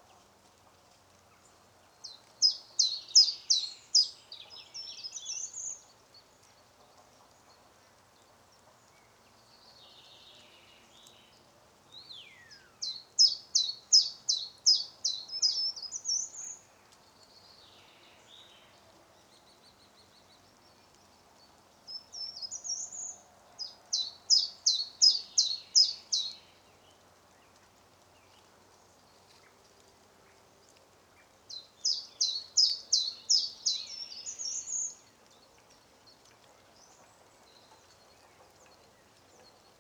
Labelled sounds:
Common Chiffchaff (Phylloscopus collybita)
- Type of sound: song